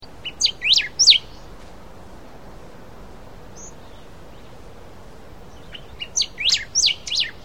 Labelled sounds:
Golden-billed Saltator (Saltator aurantiirostris)
- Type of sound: song
- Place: Along road down to the Río Khatu; near Inquisivi, La Paz, Bolivia
- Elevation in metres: 2050
- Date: 1994-01-28 8:00